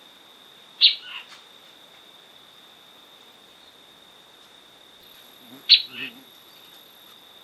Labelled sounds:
Lesser Elaenia (Elaenia chiriquensis)
- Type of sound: call
- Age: adult
- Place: Santa Rita do Novo Destino, Goiás, Chácara Jayrson, Brazil
- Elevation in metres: 500
- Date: 2021-08-31 16:42